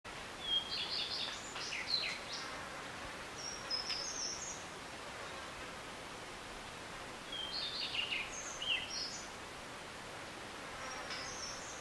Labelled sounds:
Common Redstart (Phoenicurus phoenicurus)
- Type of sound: song
- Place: ruta galaroza-castaños del robledo, huelva, andalucía, Spain
- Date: 2015-06-07